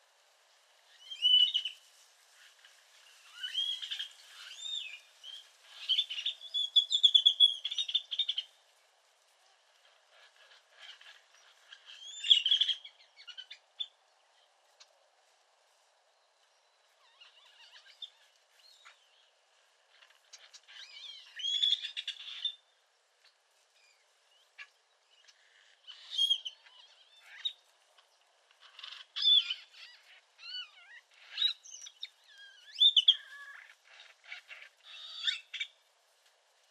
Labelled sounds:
Great-tailed Grackle (Quiscalus mexicanus)